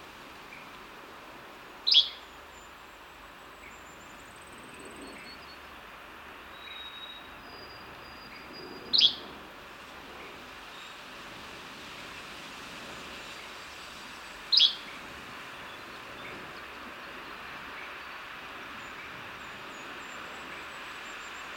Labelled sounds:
Yellow-bellied Flycatcher (Empidonax flaviventris)
- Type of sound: song